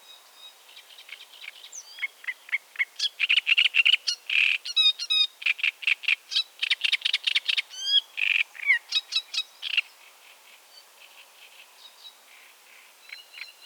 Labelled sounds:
Great Reed Warbler (Acrocephalus arundinaceus)
- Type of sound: song